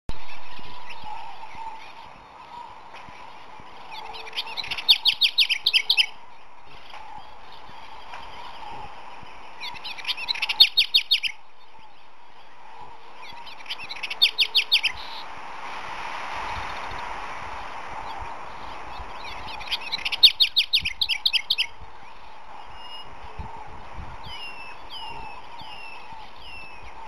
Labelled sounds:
House Wren (Troglodytes aedon)
- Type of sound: aberrant, song
- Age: adult
- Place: Taratara, Venezuela
- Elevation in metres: 40
- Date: 2020-02-29 08:30